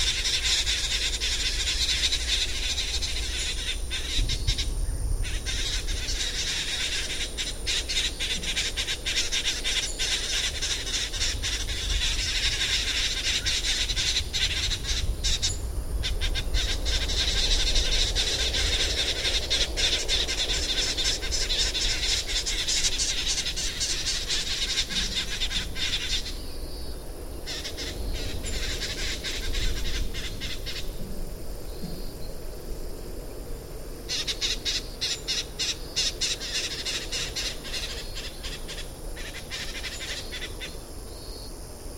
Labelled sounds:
San Blas Jay (Cyanocorax sanblasianus)
- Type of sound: song